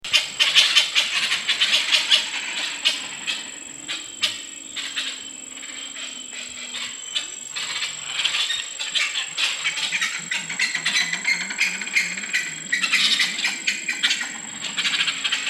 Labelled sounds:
Dark-winged Trumpeter (Psophia viridis)
- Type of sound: alarm call
- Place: Cristalino Jungle Lodge, MT, Brazil
- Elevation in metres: 260
- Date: 2013-09-16 09:30
- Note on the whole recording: Two large groups engaging in a territorial dispute at an ant swarm in tall terra firme forest